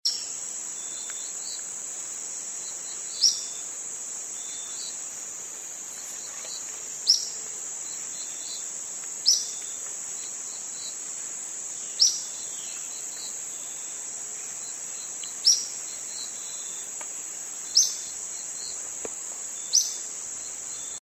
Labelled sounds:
Olive-faced Flatbill (Tolmomyias viridiceps)
- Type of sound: call
- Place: Canta Gallo S of rio San Miguel, Sucumbíos, Ecuador
- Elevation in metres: 260
- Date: 2016-05-18 09:15
- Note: At the edge of big forest at a clearing and secondary forest. The bird is about 15 m away in mid-level of forest